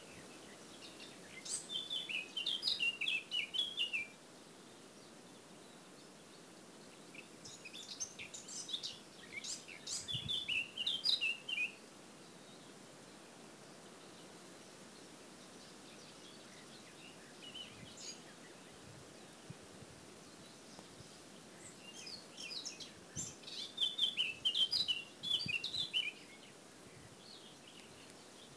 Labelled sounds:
Eurasian Blackcap (Sylvia atricapilla)
- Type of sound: song
- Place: Wassenaar, Wassenaar, Zuid-Holland, Netherlands
- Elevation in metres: 0
- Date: 2015-06-26 11:30